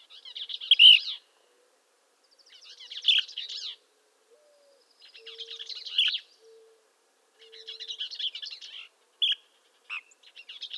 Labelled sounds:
Ash-throated Flycatcher (Myiarchus cinerascens)
- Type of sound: call